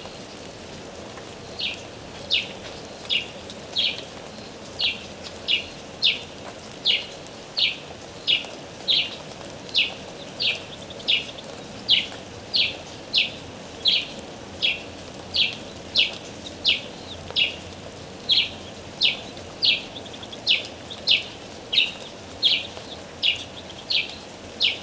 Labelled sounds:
Southern Grey-headed Sparrow (Passer diffusus)
- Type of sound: call